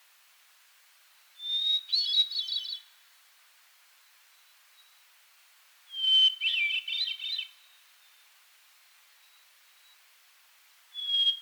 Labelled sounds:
Hermit Thrush (Catharus guttatus)
- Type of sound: song